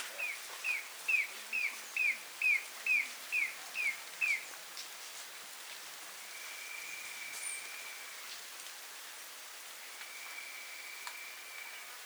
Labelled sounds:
Narrow-billed Antwren (Formicivora iheringi)
- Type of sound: song